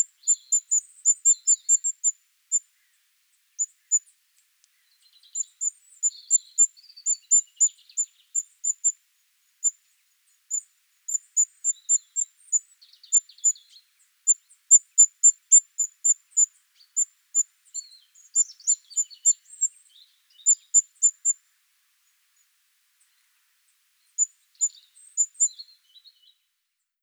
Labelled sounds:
Common Firecrest (Regulus ignicapilla)
- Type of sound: call